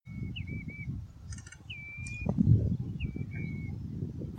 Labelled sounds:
Common Redshank (Tringa totanus)
- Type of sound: alarm call, flight call
- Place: Oprisavci, Općina Oprisavci, Brodsko-posavska županija, Croatia
- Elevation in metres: 80
- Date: 2021-03-20 09:30
- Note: Camera clicks; noise reduction